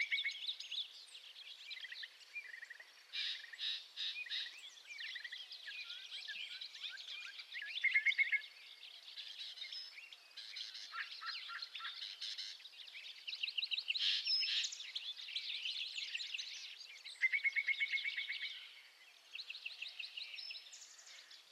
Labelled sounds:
Curve-billed Thrasher (Toxostoma curvirostre)
- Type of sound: song